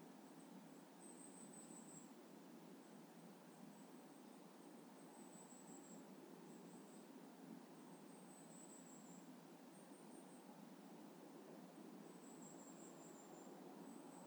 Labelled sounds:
Goldcrest (Regulus regulus)
- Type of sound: call